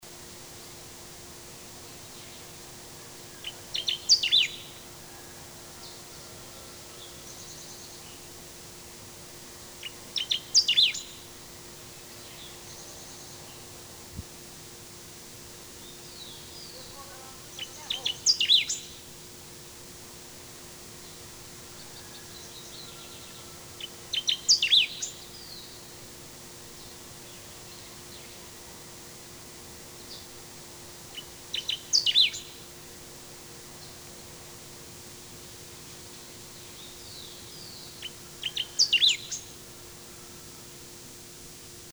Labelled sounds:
Golden-billed Saltator (Saltator aurantiirostris)
- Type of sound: song
- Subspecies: albociliaris
- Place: Cusco: above Cusco town, Peru
- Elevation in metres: 3800
- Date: 1983-12-01